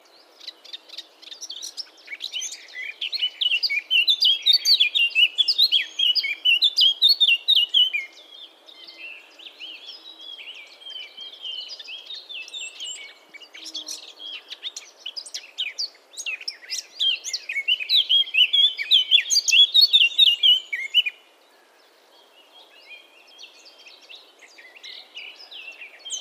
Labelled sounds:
Eurasian Blackcap (Sylvia atricapilla)
- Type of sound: song
- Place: Gampelen, Erlach, Bern, Switzerland
- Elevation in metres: 460
- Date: 2018-04-23 10:00